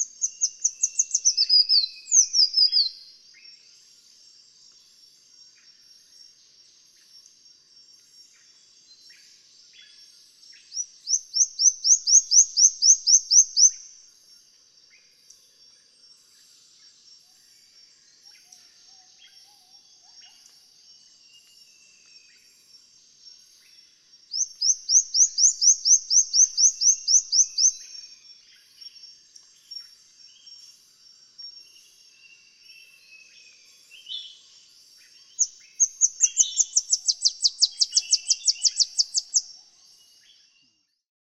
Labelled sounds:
Olive-backed Sunbird (Cinnyris jugularis)
- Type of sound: song